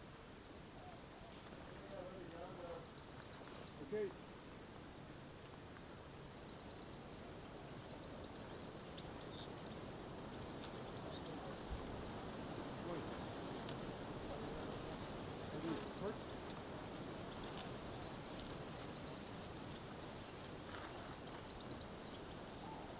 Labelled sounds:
Scrub Euphonia (Euphonia affinis)